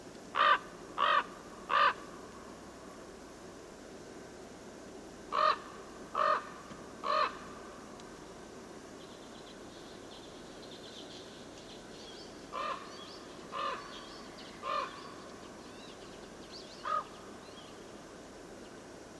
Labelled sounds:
Northern Raven (Corvus corax)
- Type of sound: flight call
- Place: Straumsbukta SNI, Norway
- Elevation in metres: 10
- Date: 2013-09-29 05:00
- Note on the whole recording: All night recording H6 Telinga PIP Stereo